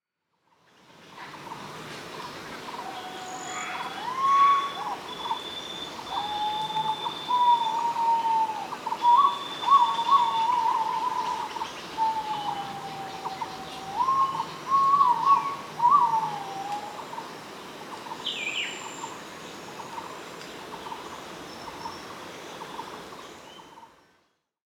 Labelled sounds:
Wedge-tailed Green Pigeon (Treron sphenurus)
- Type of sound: song
- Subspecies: robinsoni
- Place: Fraser's Hill, Pahang, Malaysia
- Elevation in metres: 1200
- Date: 2019-09-12 09:00